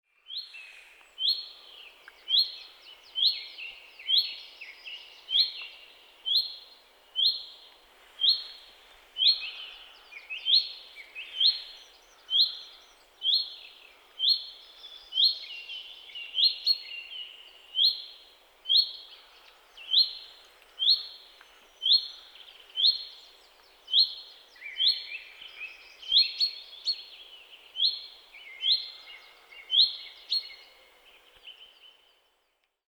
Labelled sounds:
Common Chaffinch (Fringilla coelebs)
- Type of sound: call
- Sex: male
- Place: Gmina Jednorożec (near Karolewo), makowski, mazowieckie, Poland
- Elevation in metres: 140
- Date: 2016-04-17 06:30
- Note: Same bird XC312827